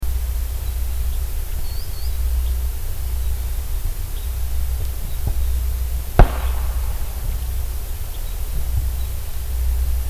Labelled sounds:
Solitary Sandpiper (Tringa solitaria)
- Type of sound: call
- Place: Wood Buffalo (near Fort McMurray), Division No. 16, Alberta, Canada
- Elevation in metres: 260
- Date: 2013-06-24 22:00
- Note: Two sharp upsweeping notes